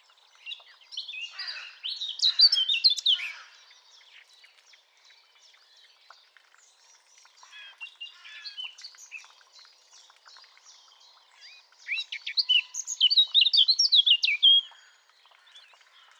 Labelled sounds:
Eurasian Blackcap (Sylvia atricapilla)